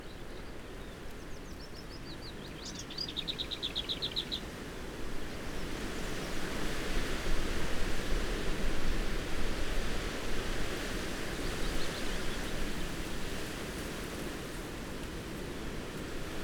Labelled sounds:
Lesser Whitethroat (Curruca curruca)
- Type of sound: song
- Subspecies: curruca
- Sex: male
- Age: adult
- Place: Ryedale District (near Helperthorpe), North Yorkshire, England, United Kingdom
- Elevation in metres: 80
- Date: 2020-05-23 08:09